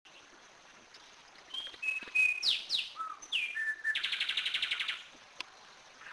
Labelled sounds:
Banded Wren (Thryophilus pleurostictus)
- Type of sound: song
- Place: Charco Verde Reserve, Isla Ometepe, Nicaragua
- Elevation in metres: 35
- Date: 2009-07-10 7:00